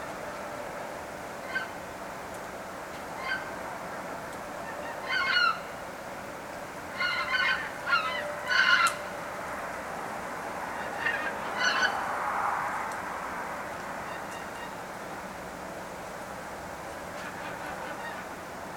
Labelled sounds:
Greater White-fronted Goose (Anser albifrons)
- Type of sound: nocturnal flight call